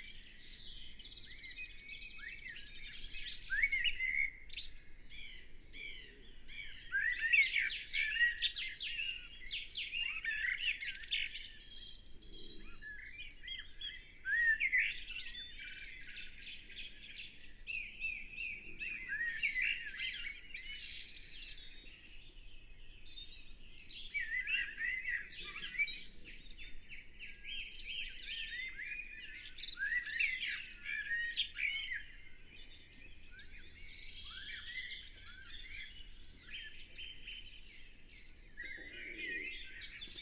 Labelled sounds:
Common Blackbird (Turdus merula)
- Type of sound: song